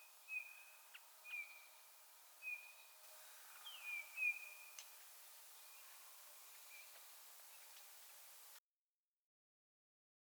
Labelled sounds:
Eurasian Bullfinch (Pyrrhula pyrrhula)
- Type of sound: call